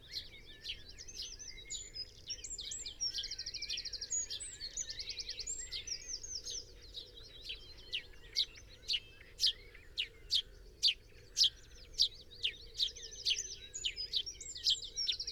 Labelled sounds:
Eurasian Tree Sparrow (Passer montanus)
- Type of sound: call